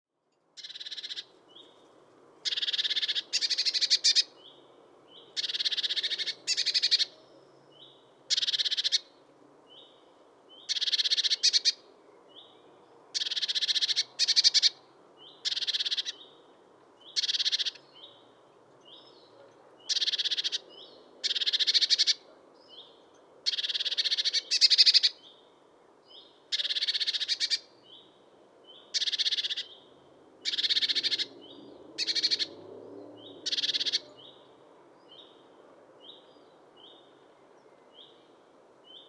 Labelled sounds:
Eurasian Blue Tit (Cyanistes caeruleus)
- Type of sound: alarm call
- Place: Källedalen, Fröstorp, Tibro, Västergötland, Sweden
- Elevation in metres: 140
- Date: 2016-04-02 18:32